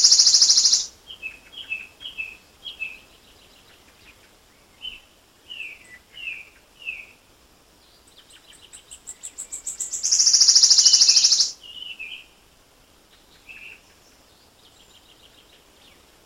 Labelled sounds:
Wood Warbler (Phylloscopus sibilatrix)